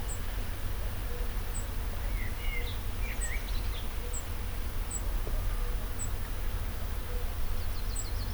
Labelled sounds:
Rock Bunting (Emberiza cia)
- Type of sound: call
- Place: Trento, Trentino, Trentino-Alto Adige, Italy
- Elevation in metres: 650
- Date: 2020-04-17 12:00